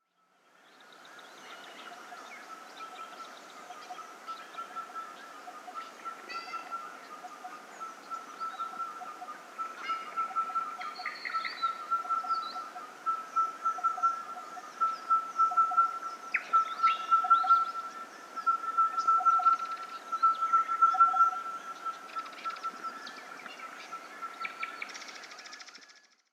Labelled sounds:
Crested Bellbird (Oreoica gutturalis)
- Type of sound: song
- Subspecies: gutturalis
- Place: Mount Gibson Sanctuary, Western Australia, Australia
- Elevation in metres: 340
- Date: 2017-08-04 08:30